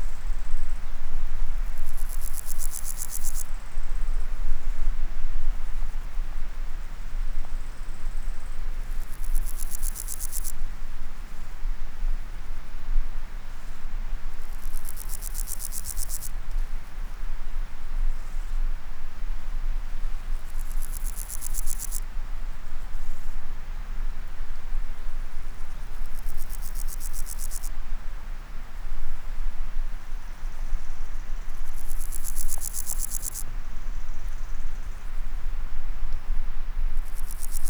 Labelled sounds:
Meadow Grasshopper (Pseudochorthippus parallelus)
- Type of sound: calling song